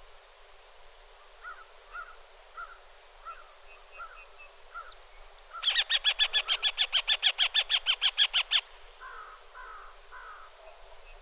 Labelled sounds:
Northern Harrier (Circus hudsonius)
- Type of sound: call